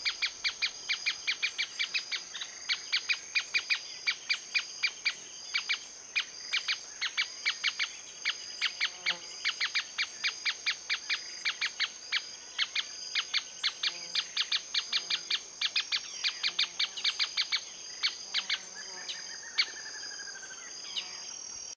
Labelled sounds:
Striated Softtail (Thripophaga macroura)
- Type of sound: alarm call